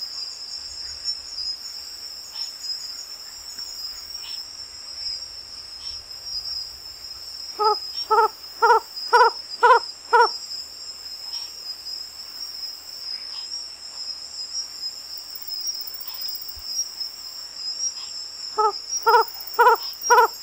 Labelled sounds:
Torotoroka Scops Owl (Otus madagascariensis)
- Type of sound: song